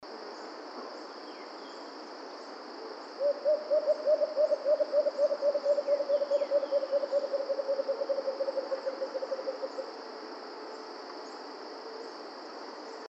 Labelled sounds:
White-eared Brown Dove (Phapitreron leucotis)
- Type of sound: song
- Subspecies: nigrorum
- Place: Nug-As Forest, Alcoy, Cebu, Central Visayas, Philippines
- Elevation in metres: 750
- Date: 2020-03-01 10:34